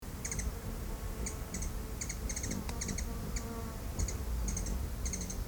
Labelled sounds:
Ruby-throated Hummingbird (Archilochus colubris)
- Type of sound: call
- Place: Parque Nacional Cañon del sumidero, Mpio. tuxtla gutierrez, Chiapas. N, Mexico
- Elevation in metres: 1120
- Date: 2003-10-31 9:18
- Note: MZFC#0261